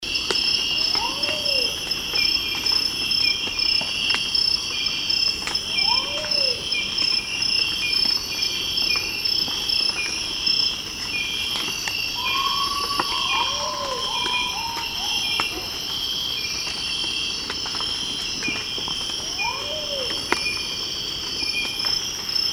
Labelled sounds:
Long-tailed Potoo (Nyctibius aethereus)
- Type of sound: song
- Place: Reserva Extrativista Alto Juruá. Caipora, Brazil
- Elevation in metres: 240
- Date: 1999-09-19 05:12